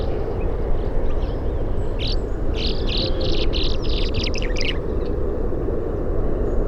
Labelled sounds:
Chilean Swallow (Tachycineta leucopyga)
- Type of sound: song
- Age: adult
- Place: Humedal de Mantagua, Valparaiso, Región de Valparaíso, Chile
- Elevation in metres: 10
- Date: 2023-05-21 08:00